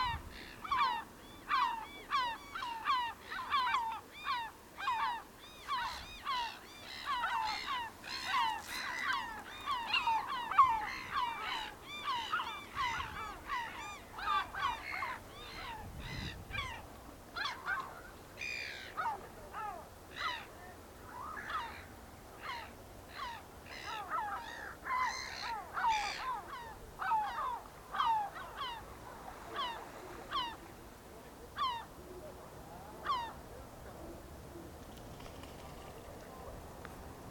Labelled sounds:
Yellow-legged Gull (Larus michahellis)
- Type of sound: call